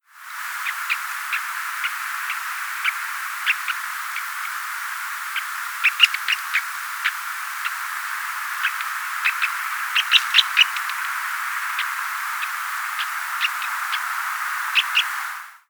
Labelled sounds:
Crag Chilia (Ochetorhynchus melanurus)
- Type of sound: call
- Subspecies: melanurus
- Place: Quebrada Perro Muerto, Santiago, Región Metropolitana, Chile
- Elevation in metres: 1700
- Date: 2017-07-30 10:00
- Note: Firstly the bird was listened inside a patch of bushes. When I got closer, the bird came to me without any fear. It was singing this low chatters sounds meanwhile it was jumping in the branches of the bushes